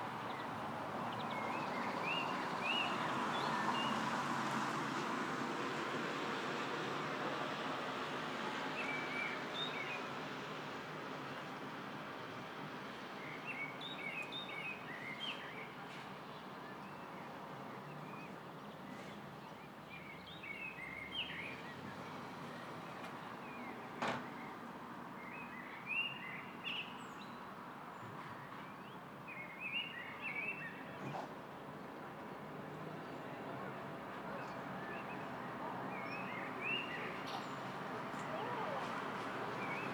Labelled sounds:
Common Blackbird (Turdus merula)
- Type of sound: song